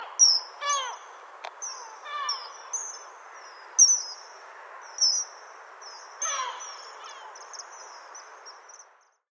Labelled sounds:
Common Kingfisher (Alcedo atthis)
- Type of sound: flight call
- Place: Cudrefin, Broye-Vully, Vaud, Switzerland
- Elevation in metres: 440
- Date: 2016-02-02 08:00